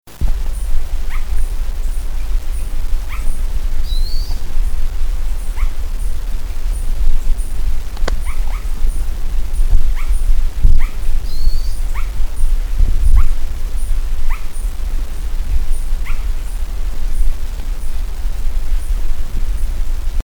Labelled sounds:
Blackish Tapaculo (Scytalopus latrans)
- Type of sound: call
- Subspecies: subcinereus
- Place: Utuana, Canton Calvas, Loja, Ecuador
- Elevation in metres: 2400
- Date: 2003-10-11 8:30